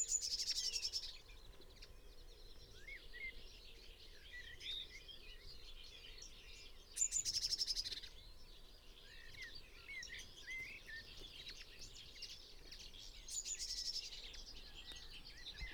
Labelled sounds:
Eurasian Blue Tit (Cyanistes caeruleus)
- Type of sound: call